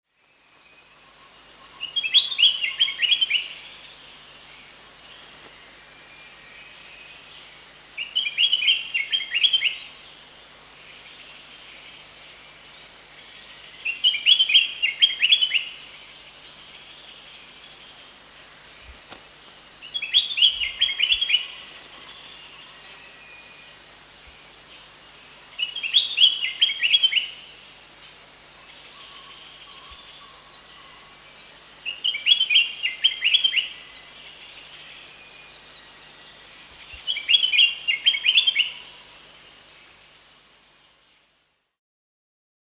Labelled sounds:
Spectacled Bulbul (Ixodia erythropthalmos)
- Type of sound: song
- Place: Malua Forest Reserve, Sabah, Borneo, Malaysia
- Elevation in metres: 240